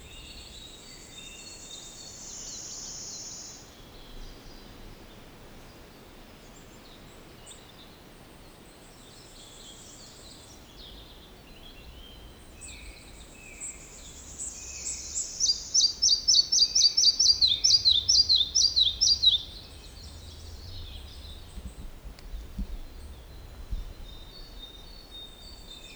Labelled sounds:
Red-breasted Flycatcher (Ficedula parva)
- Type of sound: song